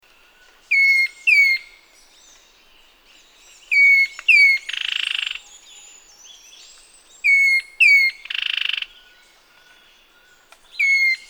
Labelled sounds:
Eastern Woodhaunter (Automolus subulatus)
- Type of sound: song
- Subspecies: subulatus
- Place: Shaime cutoff road, Zamora-Chinchipe, Ecuador
- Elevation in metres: 940
- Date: 2011-08-14 07:00